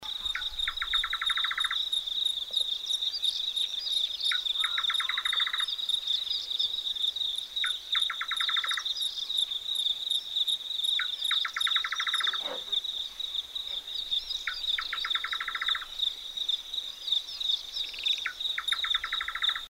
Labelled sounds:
Madagascar Nightjar (Caprimulgus madagascariensis)
- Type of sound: song
- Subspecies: madagascariensis
- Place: Andasibe, Perinet, Toamasina, Madagascar
- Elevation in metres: 950
- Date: 2013-11-06 04:30